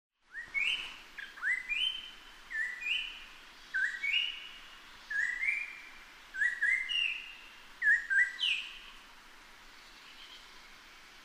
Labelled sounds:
Lesser Vasa Parrot (Coracopsis nigra)
- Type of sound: song
- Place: Ranomafana National Park, Fianarantsoa, Madagascar
- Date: 2012-10-22 09:00